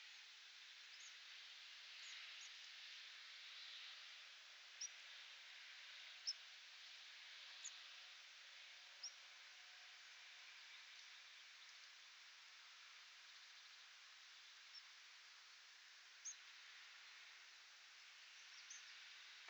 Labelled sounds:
Tree Pipit (Anthus trivialis)
- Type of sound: flight call, nocturnal flight call
- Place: Hov, Uppsala, Uppsala län, Sweden
- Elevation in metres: 30
- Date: 2020-08-27 06:12
- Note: Juv. 00:07 imprint ~6.3 s. Various flight call and irregular imprints at sono shows thus a 1 cy bird, I guess. Even though Song Thrush juv? have similar one it’s higher pitched as 00:07.XC498836, XC742563, XC604131, XC557309, XC602147, XC746668